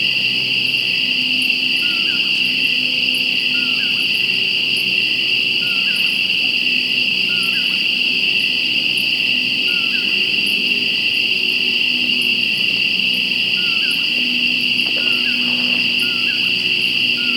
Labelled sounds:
Common Poorwill (Phalaenoptilus nuttallii)
- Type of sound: song
- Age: adult
- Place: Rubio Canyon, Altadena, San Gabriel Mountains, Los Angeles County, California, United States
- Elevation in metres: 550
- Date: 2020-08-31 19:49
- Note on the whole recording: "Poor-will-o" calls recorded at dusk in a deep north-south canyon with chaparral, cliffs, California bay, California sycamore, bigleaf maple, coast live oak, and canyon live oak. Equipment: Sony PCM-M10 and a Sennheiser ME67. Edits: trimmed and normalized to -3 dB. An airplane is also audible in the background